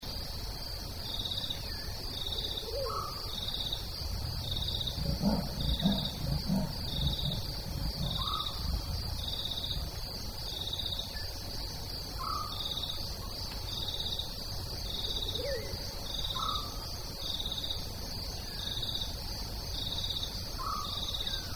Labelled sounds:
Southern White-faced Owl (Ptilopsis granti)
- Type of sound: call
- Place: Mapungubwe National Park, South Africa
- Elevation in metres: 515
- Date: 2011-04-15 04:45
- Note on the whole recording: Leopard calls after first owl call